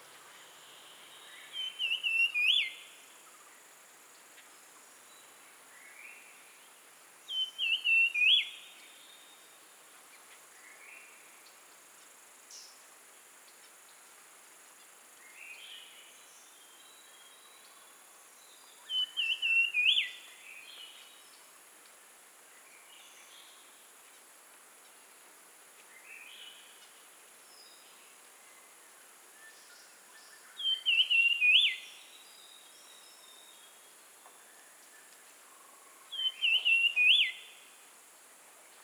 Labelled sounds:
Brown-cheeked Fulvetta (Alcippe poioicephala)
- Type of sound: song
- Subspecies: haringtoniae
- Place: Doi Chiang Dao checkpoint Rd, Thailand
- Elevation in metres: 930
- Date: 2019-05-07 12:01